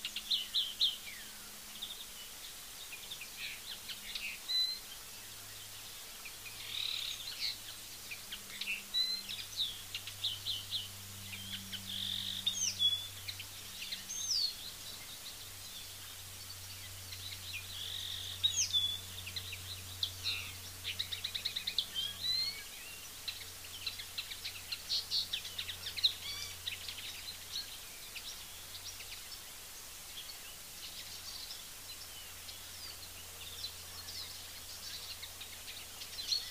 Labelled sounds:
Common Linnet (Linaria cannabina)